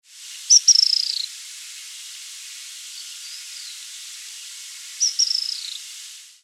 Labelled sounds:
Straneck's Tyrannulet (Serpophaga griseicapilla)
- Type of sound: song
- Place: Acambuco, Tartagal, Salta, Argentina
- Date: 2005-09-10